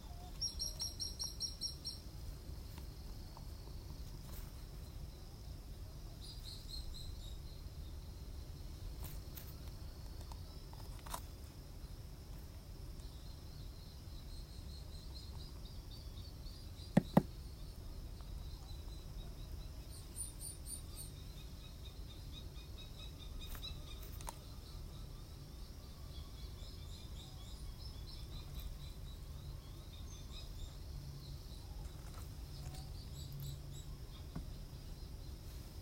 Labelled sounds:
White-necked Petrel (Pterodroma cervicalis)
- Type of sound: call